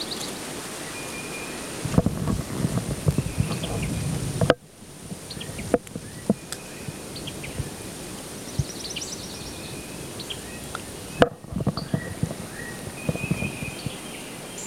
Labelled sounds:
Pine Warbler (Setophaga pinus)
- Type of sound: song